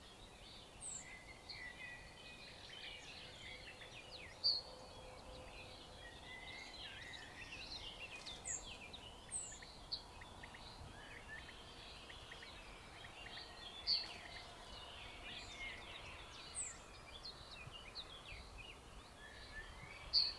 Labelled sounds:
Yellowhammer (Emberiza citrinella)
- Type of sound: call, song
- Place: St Guillaume, France
- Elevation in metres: 824
- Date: 2011-05-25 8:00